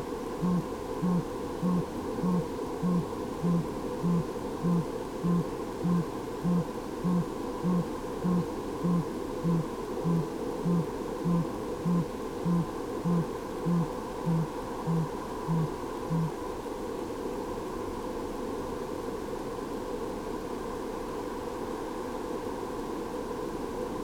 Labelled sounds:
Japanese Scops Owl (Otus semitorques)
- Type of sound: song